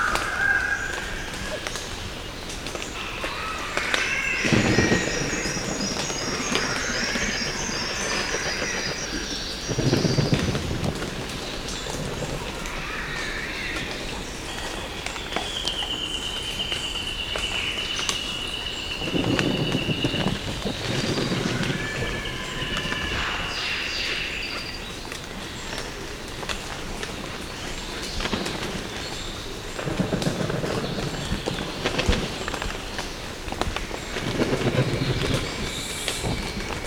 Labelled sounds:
Topknot Pigeon (Lopholaimus antarcticus)
- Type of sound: song